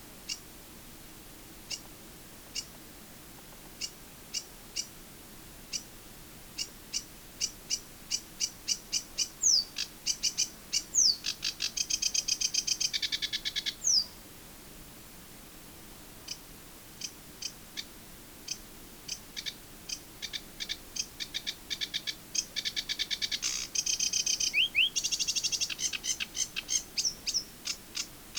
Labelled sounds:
Sedge Warbler (Acrocephalus schoenobaenus)
- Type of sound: song